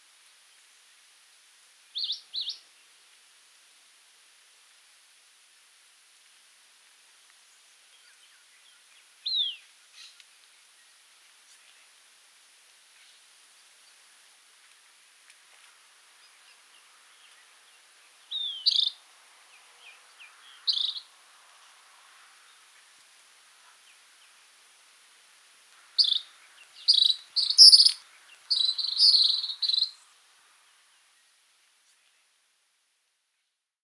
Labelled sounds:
Grey Kingbird (Tyrannus dominicensis)
- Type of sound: call